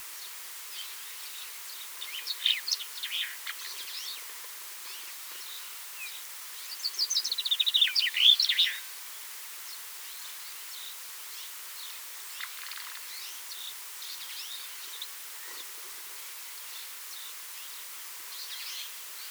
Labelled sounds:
Common Chaffinch (Fringilla coelebs)
- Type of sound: song, subsong
- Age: adult
- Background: Twite (Linaria flavirostris)
- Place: Straumsbukta SNI, Norway
- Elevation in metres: 10
- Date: 2024-04-17 16:30
- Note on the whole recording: Parabola placed on ground under feeder, birds perched in trees above